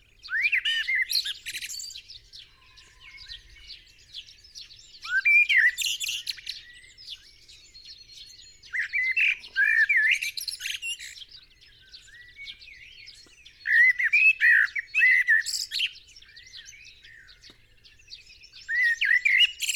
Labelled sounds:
Common Blackbird (Turdus merula)
- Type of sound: song